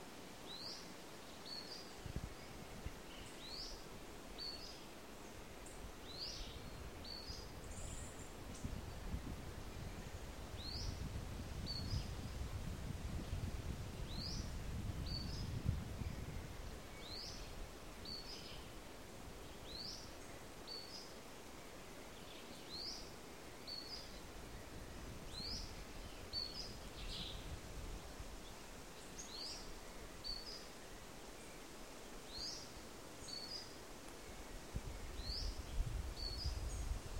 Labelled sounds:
Grey-bellied Spinetail (Synallaxis cinerascens)
- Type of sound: song
- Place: Estação Ecológica Mata Preta, Abelardo Luz, Santa Catarina, Brazil
- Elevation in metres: 950
- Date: 2013-10-28 08:00